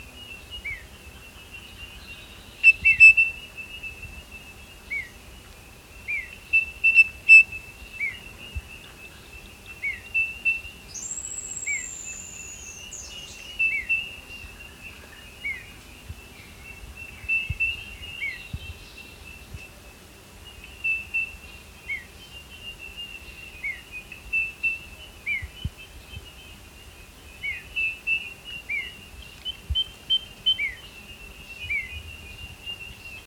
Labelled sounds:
Santa Marta Bush Tyrant (Myiotheretes pernix)
- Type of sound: call